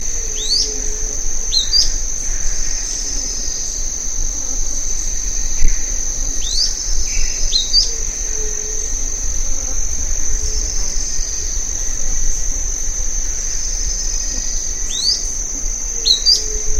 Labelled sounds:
Grey-bellied Spinetail (Synallaxis cinerascens)
- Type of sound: song
- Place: Estação Ecológica Mata Preta, Abelardo Luz, Santa Catarina, Brazil
- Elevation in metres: 950
- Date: 2014-02-03 08:00